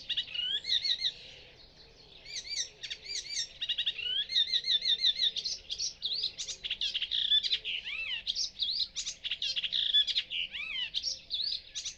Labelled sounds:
Icterine Warbler (Hippolais icterina)
- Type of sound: song